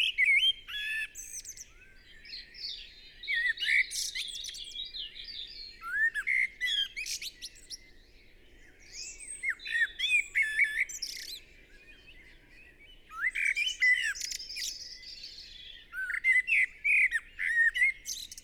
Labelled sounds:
Common Blackbird (Turdus merula)
- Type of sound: song